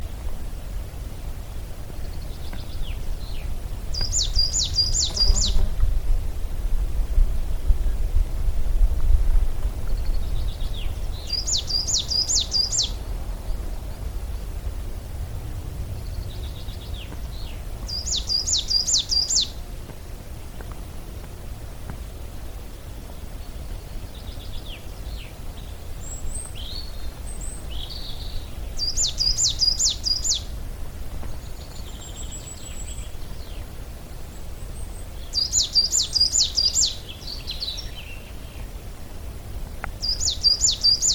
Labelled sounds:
Coal Tit (Periparus ater)
- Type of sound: song
- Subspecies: ater
- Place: Beskid Zywiecki Mountains, Poland
- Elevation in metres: 1000
- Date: 2011-06-11